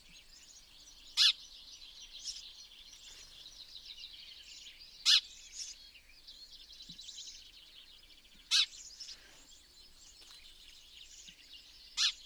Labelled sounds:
House Sparrow (Passer domesticus)
- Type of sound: call
- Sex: female
- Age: adult
- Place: Arrondissement de Prades (near Arboussols), Pyrénées-Orientales, Occitanie, Marcevols, France
- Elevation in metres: 550
- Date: 2017-05-31 06:36